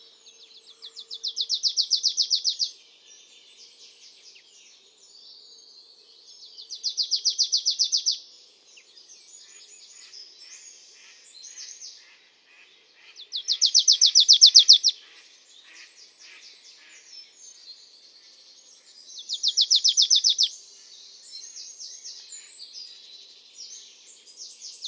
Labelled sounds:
Marsh Tit (Poecile palustris)
- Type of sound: song
- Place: Ville-d'Avray, Hauts-de-Seine, Île-de-France, France
- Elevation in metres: 130
- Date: 2020-04-22 07:00